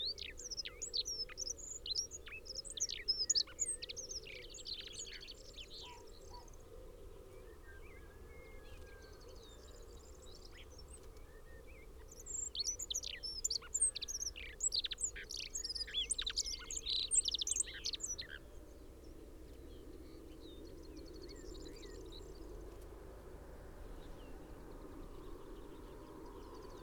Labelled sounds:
Dunnock (Prunella modularis)
- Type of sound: song
- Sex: male
- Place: Ryedale District (near Helperthorpe), North Yorkshire, England, United Kingdom
- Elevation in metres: 80
- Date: 2014-04-15 06:14
- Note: Dunnock 'sub' song ... not filtered ... parabolic